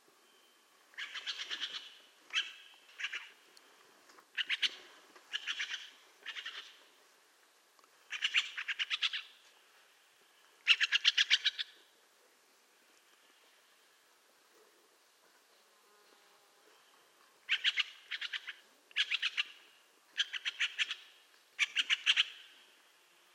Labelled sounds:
Steller's Jay (Cyanocitta stelleri)
- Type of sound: call